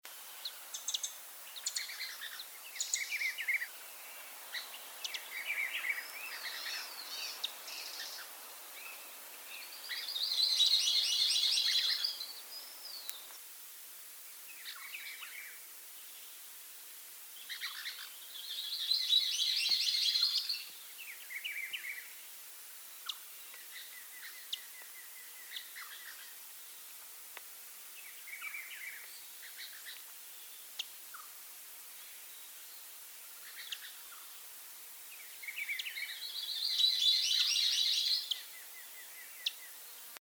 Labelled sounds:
Scimitar-billed Woodcreeper (Drymornis bridgesii)
- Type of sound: call, song
- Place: Agua Blanca, Santa Cruz, Bolivia
- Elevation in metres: 500
- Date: 2001-09-25 10:00
- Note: Natural 'tsit-tsit' call and then song duet from an unseen pair (same as in XC145435) in understory in dense chaco woodland. Overcast and remarkably cool weather